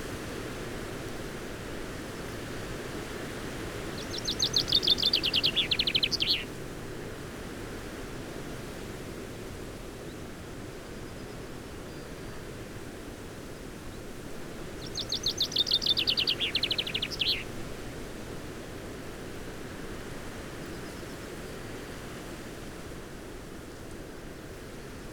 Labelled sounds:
Common Chaffinch (Fringilla coelebs)
- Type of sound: song